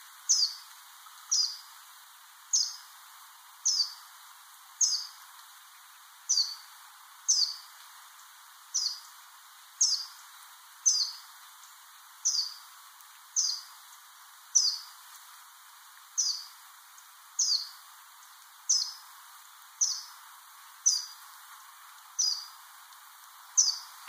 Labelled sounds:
Verdin (Auriparus flaviceps)
- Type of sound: call
- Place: Yuma East Wetlands, Yuma, Arizona, United States
- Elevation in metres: 40
- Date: 2020-04-06 09:30